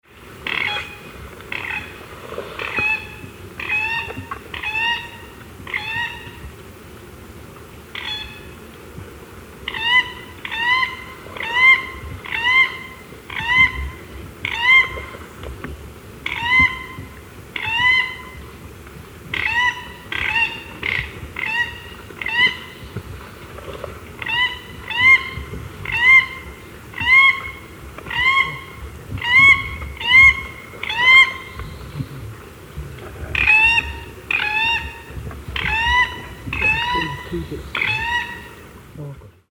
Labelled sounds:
Plate-billed Mountain Toucan (Andigena laminirostris)
- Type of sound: call
- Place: Pichincha: Tandayapa ridge 3 km SSW Tandayapa, Ecuador
- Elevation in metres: 2200
- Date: 1997-07-31